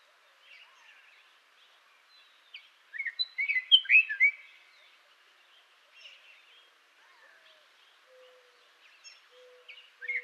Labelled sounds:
Scott's Oriole (Icterus parisorum)
- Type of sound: song